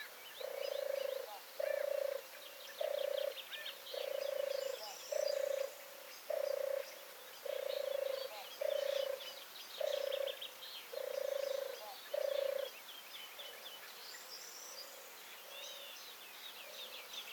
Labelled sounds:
European Turtle Dove (Streptopelia turtur)
- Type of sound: song